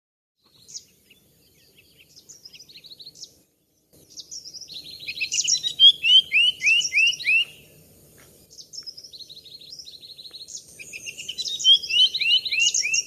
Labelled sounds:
Black-headed Cuckooshrike (Lalage melanoptera)
- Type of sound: song
- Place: Pale-Velsao, Goa, India
- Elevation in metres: 10
- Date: 2014-06-22 08:30